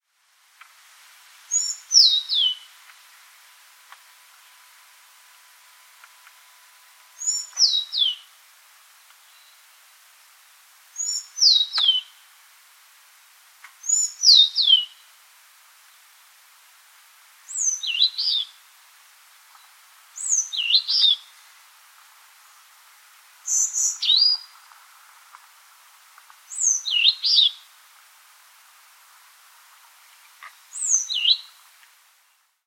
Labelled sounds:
Southern Black Flycatcher (Melaenornis pammelaina)
- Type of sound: song
- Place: Port Alfred, Eastern Cape, South Africa
- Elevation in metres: 0
- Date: 2017-03-10 07:13
- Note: Bird calling from a fairly regular spot in Eucalyptus trees on along a farm road